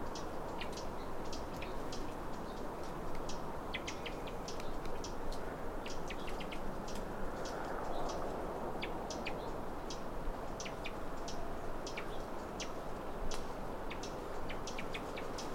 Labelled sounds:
Hermit Thrush (Catharus guttatus)
- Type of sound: call